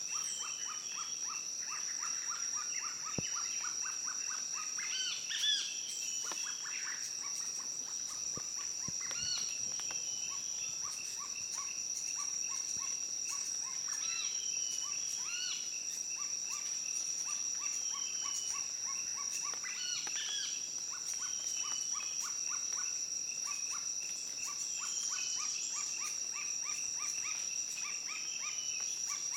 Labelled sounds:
Black Dwarf Hornbill (Horizocerus hartlaubi)
- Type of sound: call, song
- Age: adult
- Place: Djomo, Bayanga, Sangha-Mbare, Central African Republic
- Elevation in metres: 380
- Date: 2021-01-14 07:00